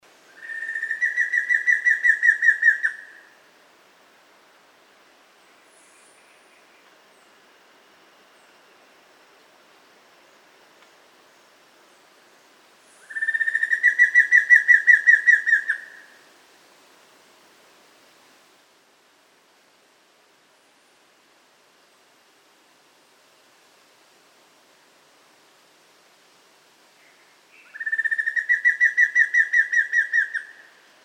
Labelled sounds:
Giant Antshrike (Batara cinerea)
- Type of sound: song
- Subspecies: cinerea
- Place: Parque Estadual Intervales. Barra Grande, Brazil
- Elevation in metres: 800
- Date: 2003-10-30 10:25